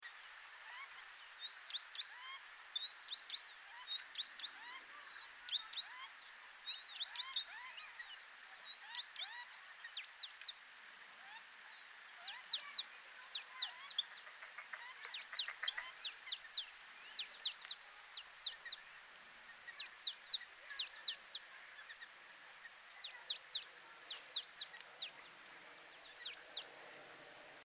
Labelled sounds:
Chinese Penduline Tit (Remiz consobrinus)
- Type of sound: call
- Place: Wild Duck Lake (=Yeyahu), Yanqing, Beijing, China
- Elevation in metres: 80
- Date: 2020-04-21 11:58